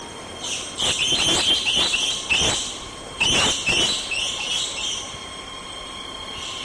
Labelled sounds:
Black Lory (Chalcopsitta atra)
- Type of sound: song
- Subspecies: insignis
- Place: Tangguh, West Papua, Indonesia
- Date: 2002-03-27 17:13